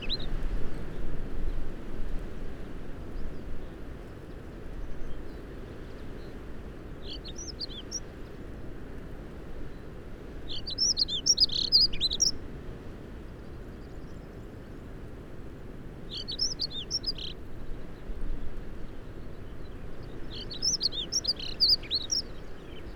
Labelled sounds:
Dunnock (Prunella modularis)
- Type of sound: song